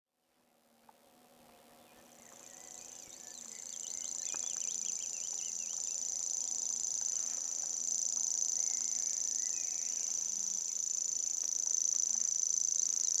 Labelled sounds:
Common Grasshopper Warbler (Locustella naevia)
- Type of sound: song
- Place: Filgyn Common, Carmarthenshire, Wales, United Kingdom
- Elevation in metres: 320
- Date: 2019-06-09 21:15